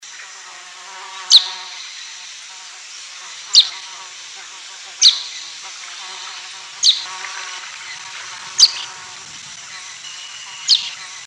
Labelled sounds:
Social Flycatcher (Myiozetetes similis)
- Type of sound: call, calls
- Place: Rio Chandless, Parque Estadual Chandless, Manoel Urbano, Acre, Brazil
- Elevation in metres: 220
- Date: 2008-02-20 9:01